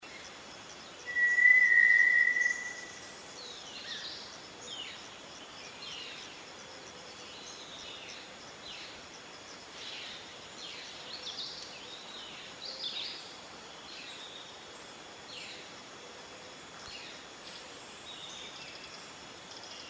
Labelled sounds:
Little Tinamou (Crypturellus soui)
- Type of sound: song
- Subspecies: harterti
- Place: Hacienda La Clementina, Los Ríos, Ecuador
- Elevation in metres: 50
- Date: 2011-07-04 09:00